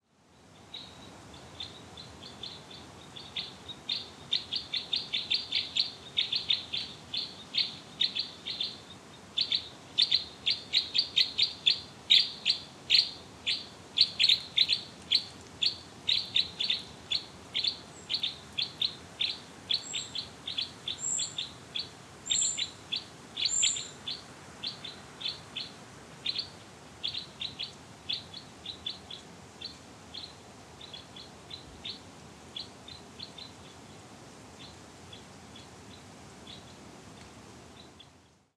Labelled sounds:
Red Crossbill (Loxia curvirostra)
- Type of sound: flight call
- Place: Sönnerstgrundet, Umeå, Västerbottens län, Sweden
- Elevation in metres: 0
- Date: 2023-10-18 08:00
- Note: SNR 40dB (ISO/ITU). Call type N4/C